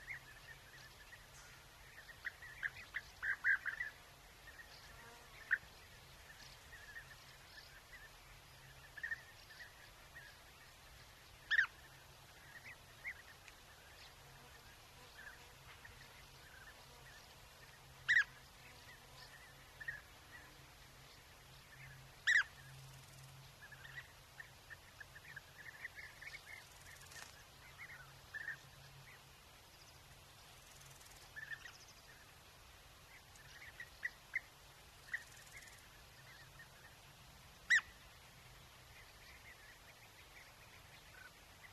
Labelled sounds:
European Bee-eater (Merops apiaster)